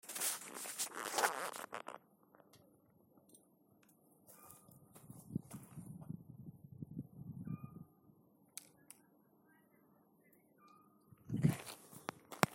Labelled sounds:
Eurasian Scops Owl (Otus scops)
- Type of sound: call, song
- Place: Can Puvil V. (near Sant Josep de sa Talaia), Islas Baleares, Islas Baleares, Spain
- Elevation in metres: 120
- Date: 2018-04-21 02:30